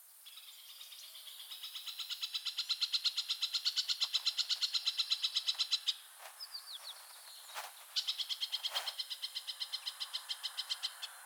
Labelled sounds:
Middle Spotted Woodpecker (Dendrocoptes medius)
- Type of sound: call
- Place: Lesbos, North Aegean Region, Decentralized Administration of the Aegean, Greece
- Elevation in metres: 10
- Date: 2021-06-28 08:30